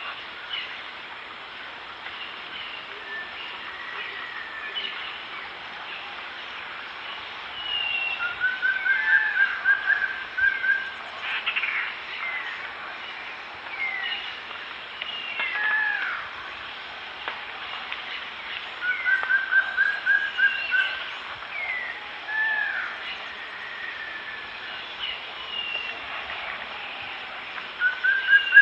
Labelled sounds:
Wing-barred Piprites (Piprites chloris)
- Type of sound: song